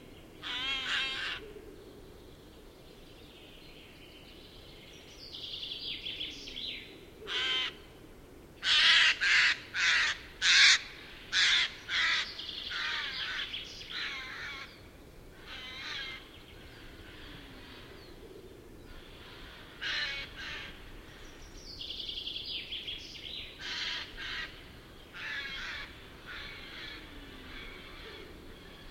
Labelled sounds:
Eurasian Jay (Garrulus glandarius)
- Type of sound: call